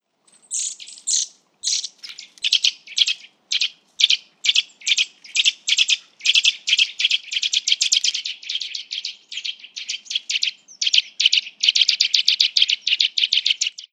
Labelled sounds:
Eurasian Nuthatch (Sitta europaea)
- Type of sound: call
- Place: Baggböle, Umeå, Västerbottens län, Sweden
- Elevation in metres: 10
- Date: 2021-11-30 09:00